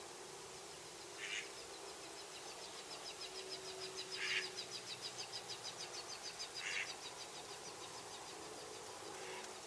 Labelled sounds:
Mallard (Anas platyrhynchos)
- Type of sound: nocturnal flight call
- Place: Pléhédel, Côtes-d'Armor, Bretagne, France
- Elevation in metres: 90
- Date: 2021-03-31 05:30